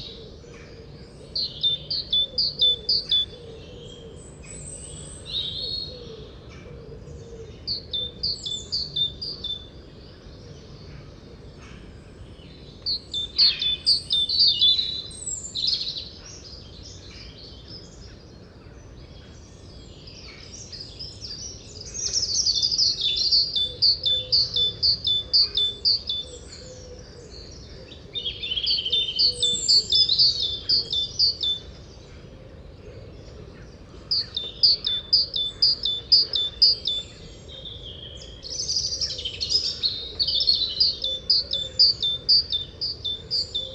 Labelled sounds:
Great Tit (Parus major)
- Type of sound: song